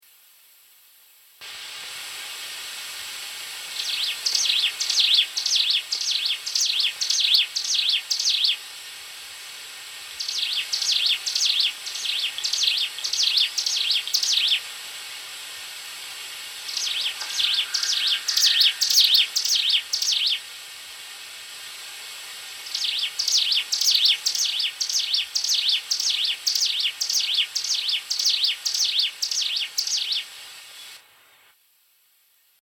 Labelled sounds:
Annam Prinia (Prinia rocki)
- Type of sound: song
- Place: Tuyen Lam, Vietnam